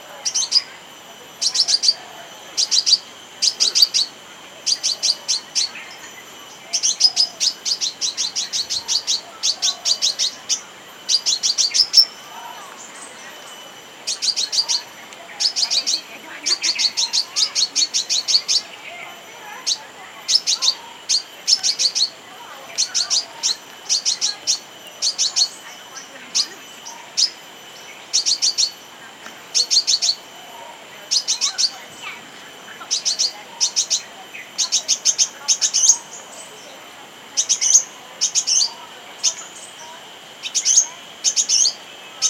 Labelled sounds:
Crimson Sunbird (Aethopyga siparaja)
- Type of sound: call
- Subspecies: siparaja
- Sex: male
- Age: adult
- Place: Singapore Botanic Gardens, Singapore
- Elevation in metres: 20
- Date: 2023-11-24 11:00